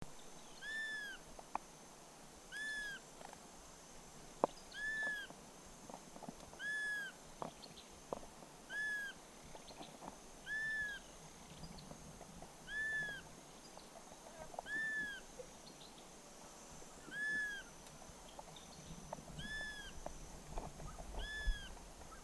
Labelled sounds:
Swainson's Flycatcher (Myiarchus swainsoni)
- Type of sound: call
- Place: Água Clara, Mato Grosso do Sul, Brazil
- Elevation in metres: 320
- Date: 2013-11-08 06:30